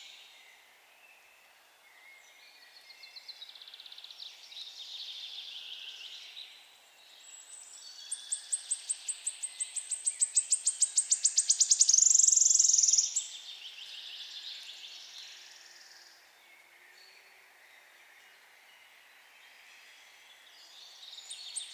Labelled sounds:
Wood Warbler (Phylloscopus sibilatrix)
- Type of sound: song